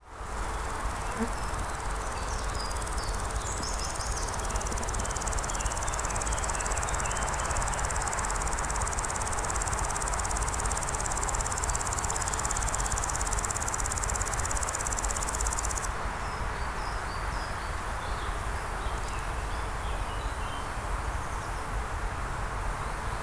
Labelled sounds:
Common Green Grasshopper (Omocestus viridulus)
- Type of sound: calling song
- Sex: male
- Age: adult
- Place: King's Lynn and West Norfolk District (near South Wootton), Norfolk, England, United Kingdom
- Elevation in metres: 30
- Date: 2023-07-10 10:30